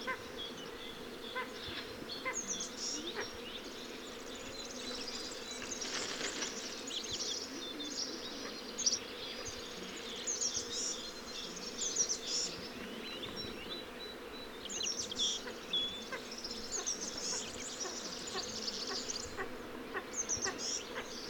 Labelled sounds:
Spanish Imperial Eagle (Aquila adalberti)
- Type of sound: call